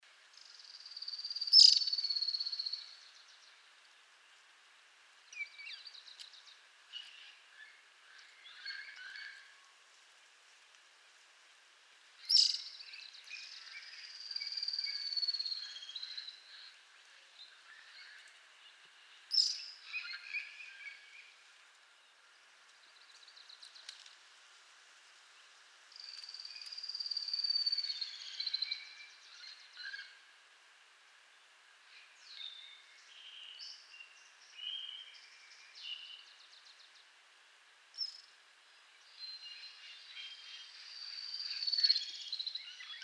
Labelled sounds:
White-striped Woodcreeper (Lepidocolaptes leucogaster)
- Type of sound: call, song
- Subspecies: umbrosus
- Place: Rancho Santa Barbara, Sonora, Mexico
- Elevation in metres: 1300
- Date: 2018-05-11 06:51